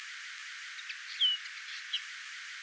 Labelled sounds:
Common Linnet (Linaria cannabina)
- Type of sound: flight call
- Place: Vijfhoek Diemen, Netherlands
- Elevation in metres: 0
- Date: 2019-11-08 11:00